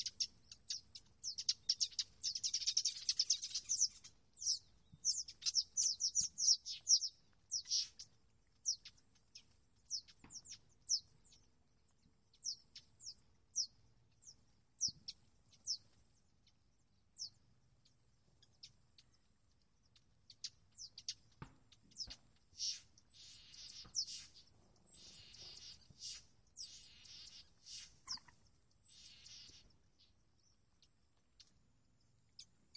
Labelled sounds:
Black-headed Weaver (Ploceus melanocephalus)